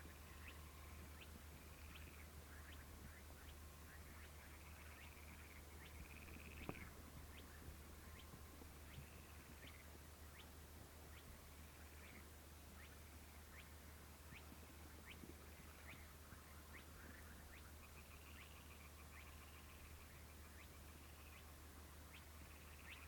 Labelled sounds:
Spotted Crake (Porzana porzana)
- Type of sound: song